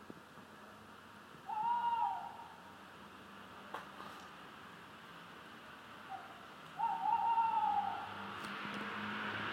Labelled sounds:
Tawny Owl (Strix aluco)
- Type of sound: call
- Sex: male
- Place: Firenze, Città Metropolitana di Firenze, Toscana, Italy
- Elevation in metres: 50
- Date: 2020-02-10 01:30
- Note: a Male of Strix Aluco recorded at Murate's Garden, near Santa Croce